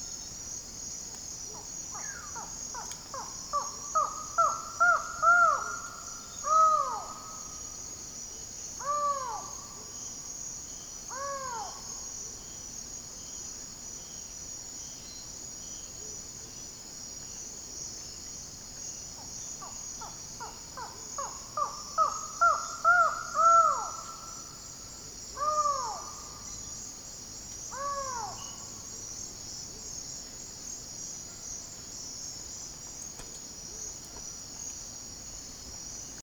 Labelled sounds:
Collared Forest Falcon (Micrastur semitorquatus)
- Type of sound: duet